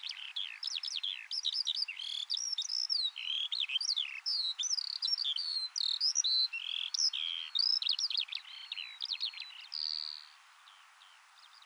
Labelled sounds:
Eurasian Skylark (Alauda arvensis)
- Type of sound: song